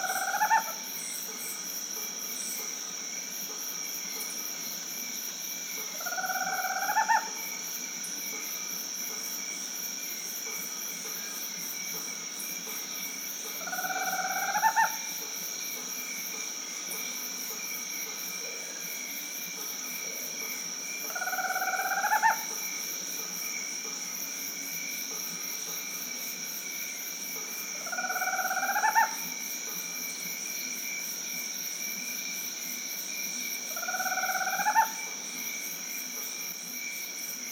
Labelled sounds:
Tropical Screech Owl (Megascops choliba)
- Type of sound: song